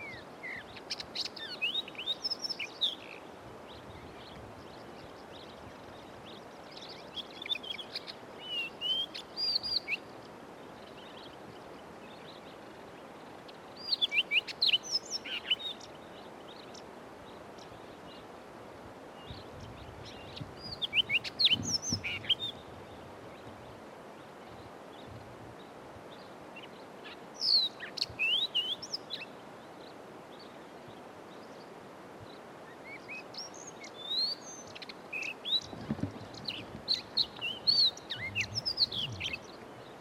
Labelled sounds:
Sabota Lark (Calendulauda sabota)
- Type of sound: song